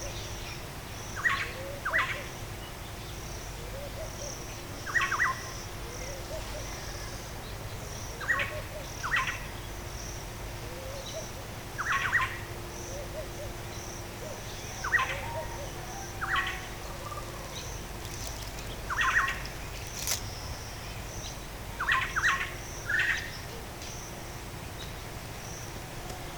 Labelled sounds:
Yellow-crowned Gonolek (Laniarius barbarus)